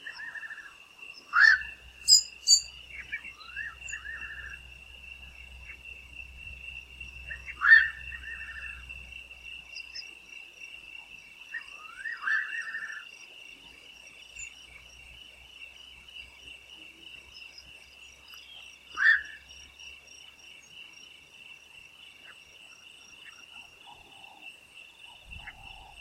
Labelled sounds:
Black-crowned Night Heron (Nycticorax nycticorax)
- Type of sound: call
- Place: Breede River DC, Cape Winelands, Western Cape, South Africa
- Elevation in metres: 440
- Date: 2017-05-05 18:23
- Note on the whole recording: Recorded at dusk. Bird was sitting in top of tall tree. A heron no doubt, but is it a doodgewone Grey or Blackheaded, or is it a Blackcrowned Night Heron? The latter would make more sense based on the darkness of the dusk. The bird flew across the valley just after this recording, and called the same call while flying. Thank you to Rick Nuttall for the ID